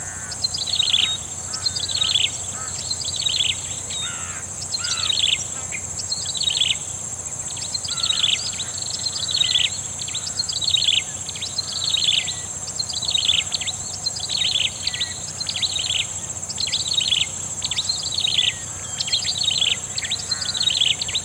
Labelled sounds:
Yellow-bellied Prinia (Prinia flaviventris)
- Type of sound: song
- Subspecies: rafflesi
- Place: Peninsular Malaysia (near Kuala Selangor), Selangor, Malaysia
- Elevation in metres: 10
- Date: 1984-04-23 09:00